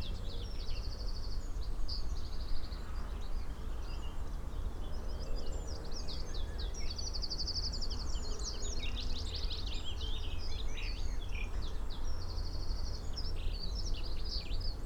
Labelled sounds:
Eurasian Blackcap (Sylvia atricapilla)
- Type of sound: song